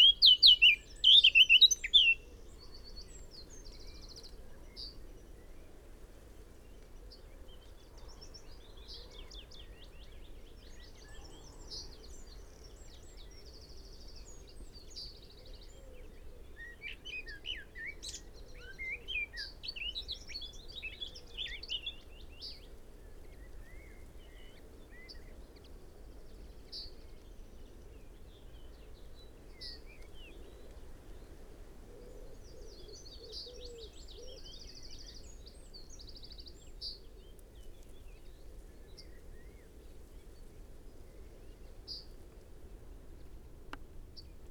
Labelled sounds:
Eurasian Blackcap (Sylvia atricapilla)
- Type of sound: song